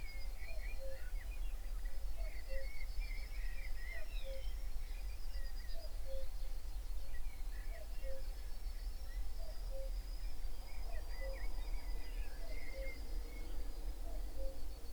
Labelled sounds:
Common Cuckoo (Cuculus canorus)
- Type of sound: dawn song